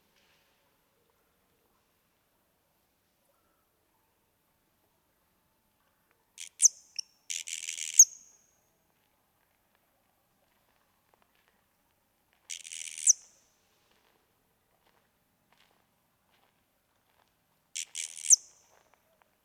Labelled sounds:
Greater Sooty Owl (Tyto tenebricosa)
- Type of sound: call